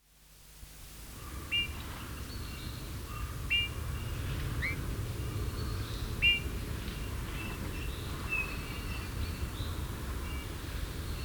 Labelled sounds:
Eurasian Bullfinch (Pyrrhula pyrrhula)
- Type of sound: call
- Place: Alléskoven, Faaborg, Faaborg-Midtfyn Municipality, Region of Southern Denmark, Denmark
- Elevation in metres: 30
- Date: 2005-01-27 10:00